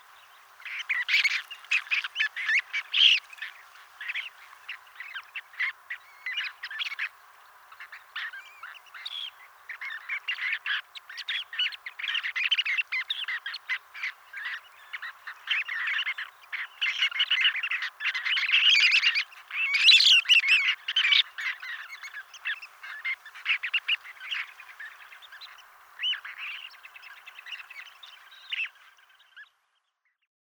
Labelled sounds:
Dunlin (Calidris alpina)
- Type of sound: call